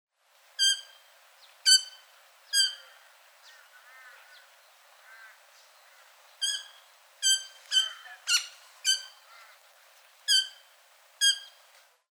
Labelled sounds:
Silver-crowned Friarbird (Philemon argenticeps)
- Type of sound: call
- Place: Mornington Wildlife Sanctuary, Australia
- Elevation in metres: 200
- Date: 2012-05-31 09:30